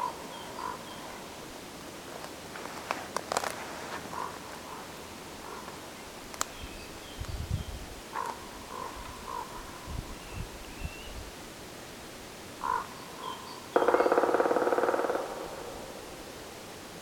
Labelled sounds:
Black Woodpecker (Dryocopus martius)